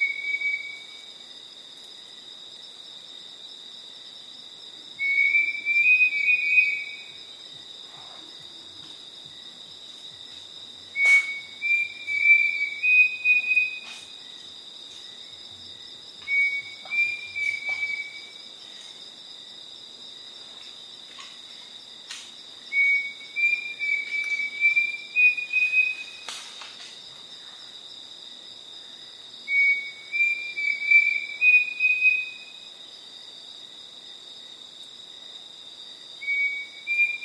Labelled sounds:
Pavonine Cuckoo (Dromococcyx pavoninus)
- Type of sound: song